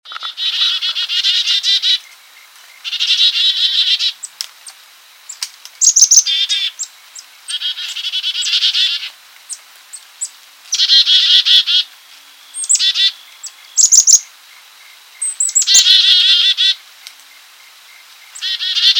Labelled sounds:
Black-capped Chickadee (Poecile atricapillus)
- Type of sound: call
- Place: Smith Bybee Wetlands, North Portland, Multnomah County, Oregon, United States
- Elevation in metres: 0
- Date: 2019-08-31 15:17